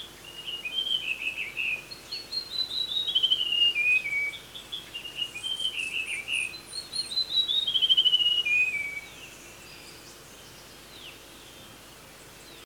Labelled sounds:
Russet-crowned Warbler (Myiothlypis coronata)
- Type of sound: duet